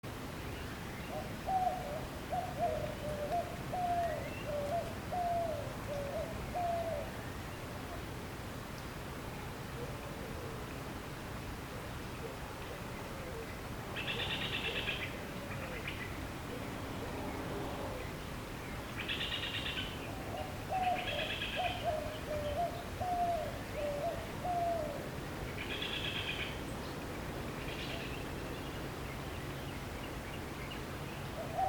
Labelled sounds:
White-winged Dove (Zenaida asiatica)
- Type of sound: song
- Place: Puerto Plata, Dominican Republic
- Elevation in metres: 60
- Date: 2015-01-24 16:00